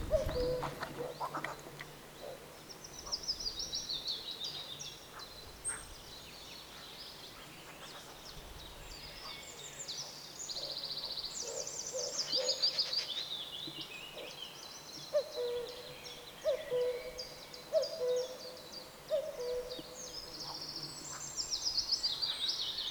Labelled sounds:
Common Cuckoo (Cuculus canorus)
- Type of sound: call, flight call, song
- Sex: male
- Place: Clairefontaine-en-Yvelines, Yvelines, Île-de-France, France
- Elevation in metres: 170
- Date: 2014-04-09 10:30